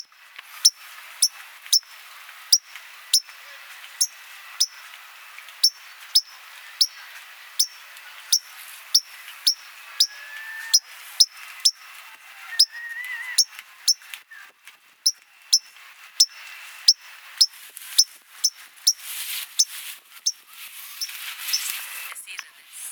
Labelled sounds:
White-crowned Sparrow (Zonotrichia leucophrys)
- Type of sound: call
- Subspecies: pugetensis
- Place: Victoria, Capital, British Columbia, Canada
- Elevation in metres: 0
- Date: 2019-06-29 15:00
- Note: Call for single individual, 2 meters above ground, patrolling outside its nest on edge of Victoria Harbour